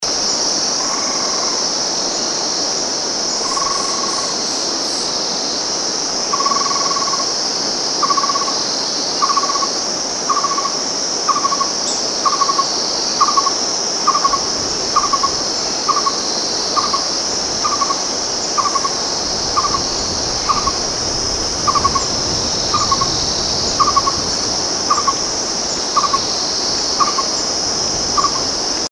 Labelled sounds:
Blue-throated Barbet (Psilopogon asiaticus)
- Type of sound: call
- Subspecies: asiaticus
- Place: Trashigang, Bhutan
- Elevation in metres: 2100
- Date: 2012-11-20 10:00